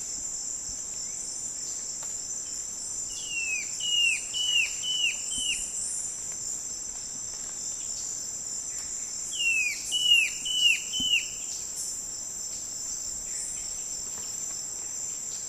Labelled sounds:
Slate-colored Antbird (Myrmelastes schistaceus)
- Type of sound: song